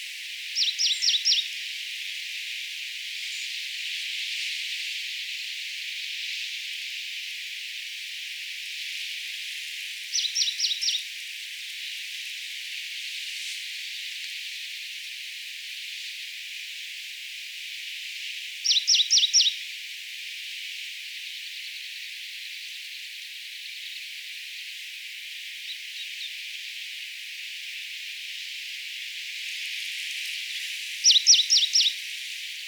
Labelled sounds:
Dusky Warbler (Phylloscopus fuscatus)
- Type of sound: song